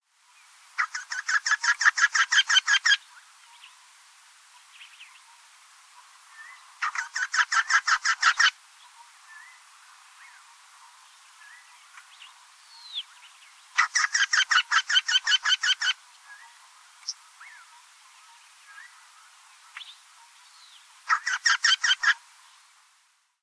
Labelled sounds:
Red-throated Wryneck (Jynx ruficollis)
- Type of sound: alarm call
- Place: San Souci, Alexandria, Eastern Cape, South Africa
- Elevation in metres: 240
- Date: 2017-07-15 08:17
- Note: One of two birds calling from the top of a bush adjacent to pasture